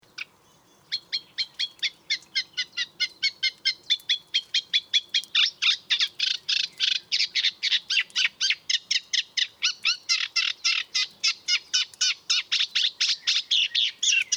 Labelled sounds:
Eurasian Reed Warbler (Acrocephalus scirpaceus)
- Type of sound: song
- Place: Garmisch-Partenkirchen (near Murnau am Staffelsee), Upper Bavaria, Bavaria, Germany
- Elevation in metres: 700
- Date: 2014-06-01 09:00